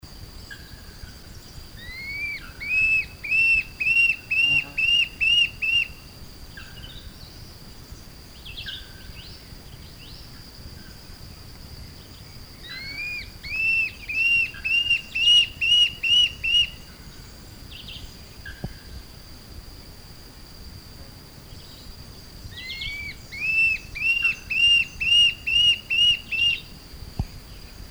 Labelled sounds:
Tufted Antshrike (Mackenziaena severa)
- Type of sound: song
- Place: Serra do Mar State Park. Santa Virgínia, Brazil
- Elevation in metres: 900
- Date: 2001-11-08 14:13